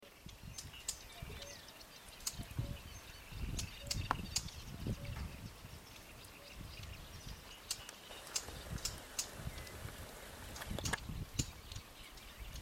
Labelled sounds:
Sedge Warbler (Acrocephalus schoenobaenus)
- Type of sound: call
- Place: Colfiorito's Regional Park, Italy
- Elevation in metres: 750
- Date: 2022-05-08 08:00
- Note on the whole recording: Bird calling in the reedbed while raining